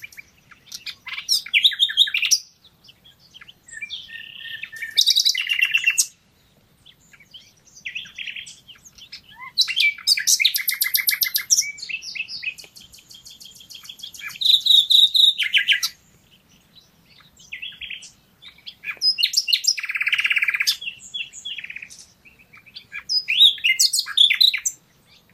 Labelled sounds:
Common Nightingale (Luscinia megarhynchos)
- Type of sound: song